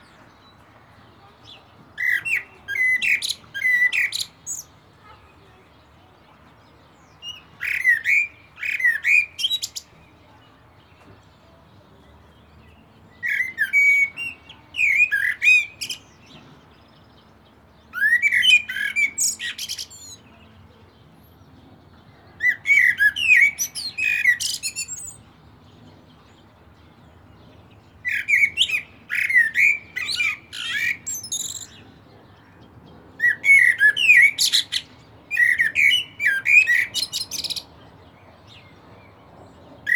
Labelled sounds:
Common Blackbird (Turdus merula)
- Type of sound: song